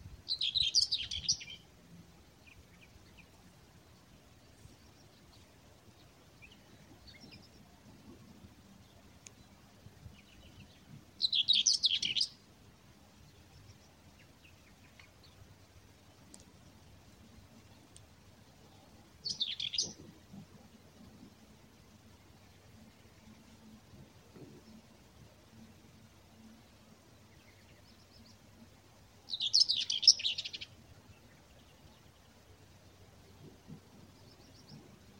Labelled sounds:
Common Whitethroat (Curruca communis)
- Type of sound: song